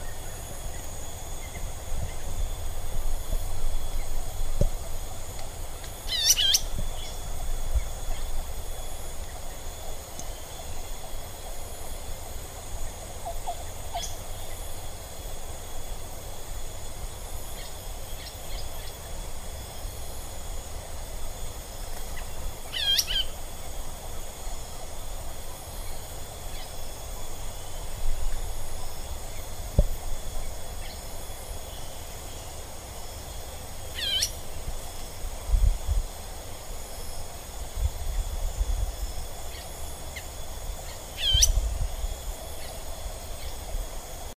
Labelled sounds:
Buff-vented Bulbul (Iole crypta)
- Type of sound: call